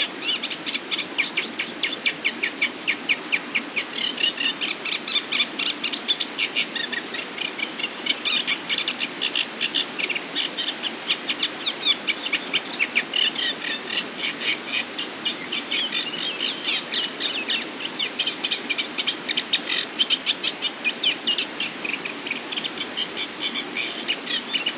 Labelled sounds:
Eurasian Reed Warbler (Acrocephalus scirpaceus)
- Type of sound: song